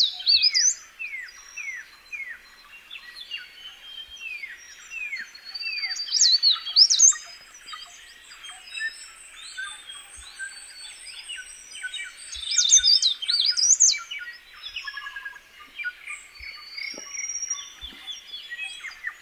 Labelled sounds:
Timor Leaf Warbler (Phylloscopus presbytes)
- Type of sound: song